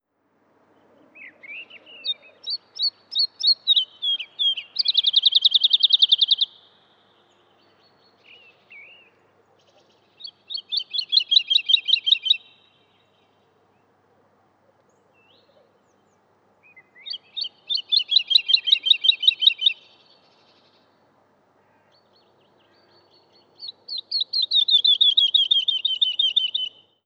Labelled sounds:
Woodlark (Lullula arborea)
- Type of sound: song
- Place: Stöcke, Umeå, Västerbottens län, Sweden
- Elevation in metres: 40
- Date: 2021-04-17 06:00